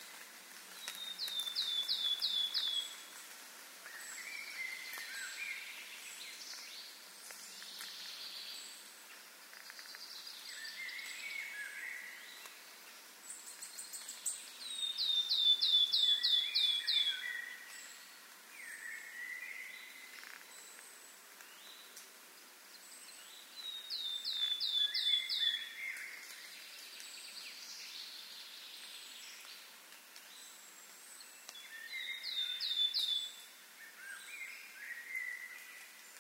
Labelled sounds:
Wood Warbler (Phylloscopus sibilatrix)
- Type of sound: song